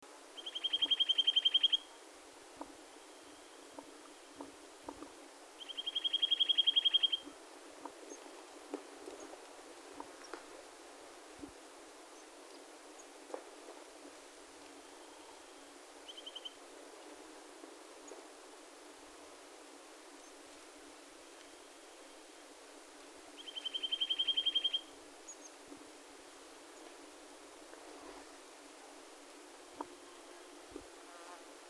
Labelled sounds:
Bridled Titmouse (Baeolophus wollweberi)
- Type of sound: song?
- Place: Madera Canyon, Continental, AZ, United States
- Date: 2009-05-08